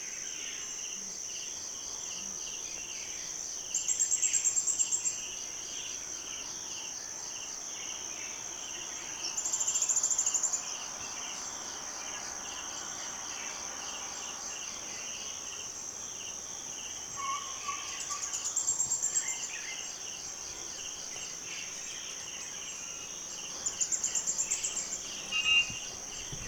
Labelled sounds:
Andaman Flowerpecker (Dicaeum virescens)
- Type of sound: song